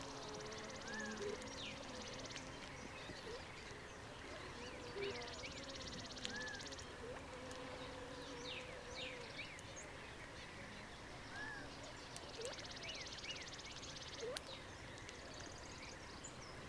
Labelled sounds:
Gambel's Quail (Callipepla gambelii)
- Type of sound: soft calls